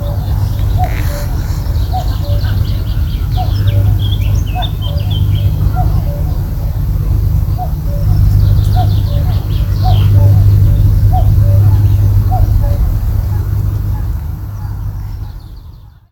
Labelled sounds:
Common Cuckoo (Cuculus canorus)
- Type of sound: call, song
- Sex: male
- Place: Bembridge Harbour Farm, Isle of Wight, England, United Kingdom
- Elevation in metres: 0
- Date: 2021-06-05 08:00